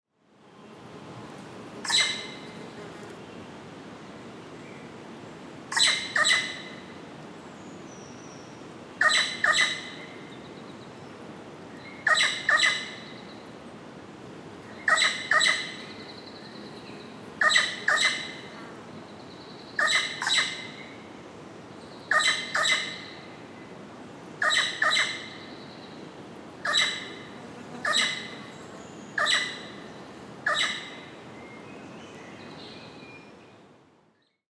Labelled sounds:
Green Rosella (Platycercus caledonicus)
- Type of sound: call
- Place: Nietta, Central Coast Council, Tasmania, Australia
- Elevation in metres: 500
- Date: 2020-11-23 17:30